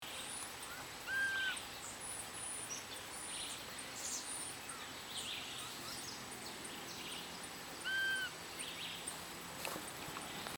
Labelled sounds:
Swainson's Flycatcher (Myiarchus swainsoni)
- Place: Serra Caçador - Laurentino - Santa Catarina, Brazil
- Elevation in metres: 450
- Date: 2008-12-26 17:30